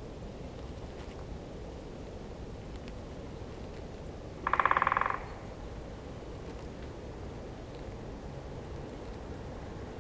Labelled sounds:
Great Spotted Woodpecker (Dendrocopos major)
- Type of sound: drumming